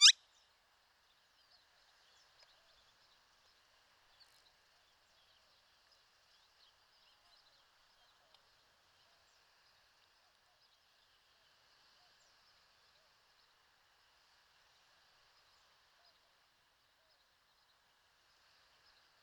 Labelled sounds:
Great-tailed Grackle (Quiscalus mexicanus)